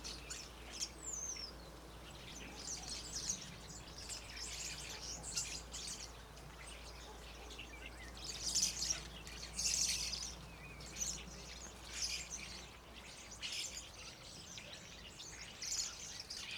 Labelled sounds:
Common Starling (Sturnus vulgaris)
- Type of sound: call